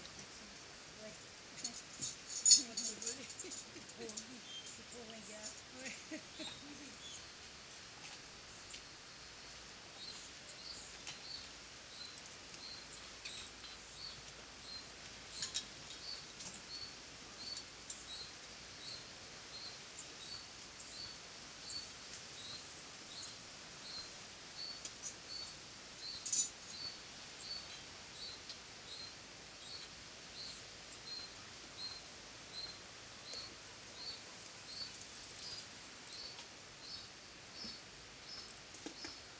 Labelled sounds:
Mediterranean Flycatcher (Muscicapa tyrrhenica)
- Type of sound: call